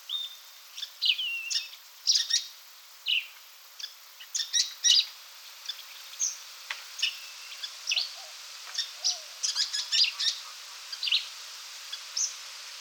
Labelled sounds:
Yellow-green Vireo (Vireo flavoviridis)
- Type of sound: song